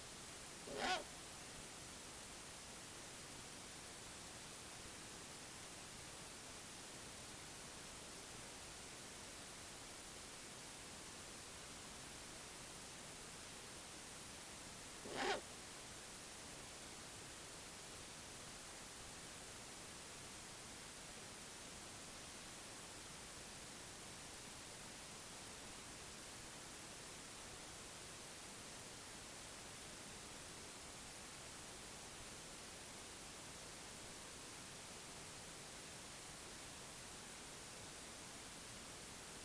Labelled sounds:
Ural Owl (Strix uralensis)